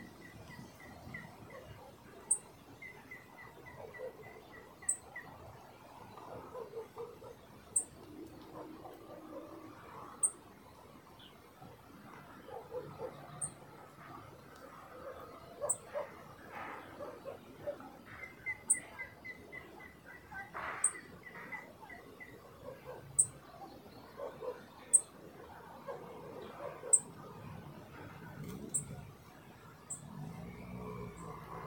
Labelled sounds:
Tristram's Bunting (Emberiza tristrami)
- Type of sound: call
- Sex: male
- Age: adult
- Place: 千灵山, Beijing, China
- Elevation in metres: 100
- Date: 2022-05-02 11:59